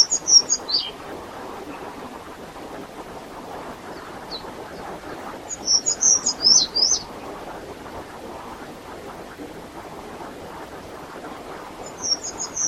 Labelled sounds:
Semicollared Flycatcher (Ficedula semitorquata)
- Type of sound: song